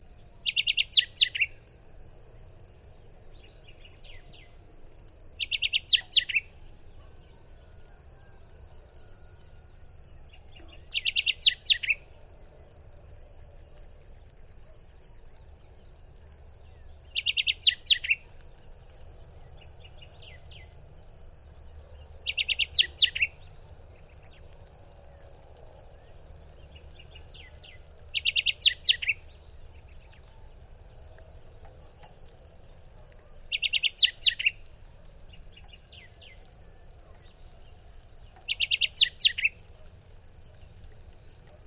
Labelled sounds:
Rusty Sparrow (Aimophila rufescens)
- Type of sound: song
- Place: Amatlan, Veracruz, Mexico
- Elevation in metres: 700
- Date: 2015-07-18 06:30